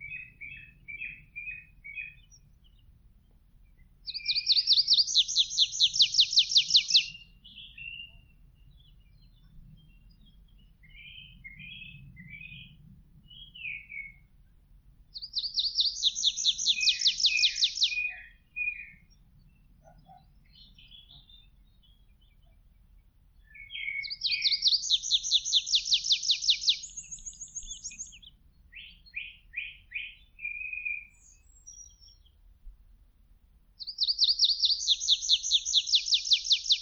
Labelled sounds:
Tree Pipit (Anthus trivialis)
- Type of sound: song